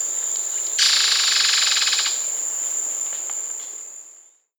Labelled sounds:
Zimmer's Woodcreeper (Dendroplex kienerii)
- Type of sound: call
- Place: Reserva Natural Palmarí, Rio Javarí, AM, Brazil
- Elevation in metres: 80
- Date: 2020-09-26 09:30
- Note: Same ind. as XC591391